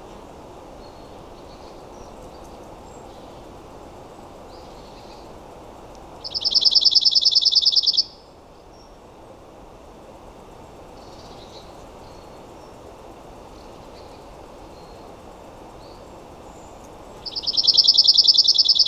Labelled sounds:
Cirl Bunting (Emberiza cirlus)
- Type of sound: song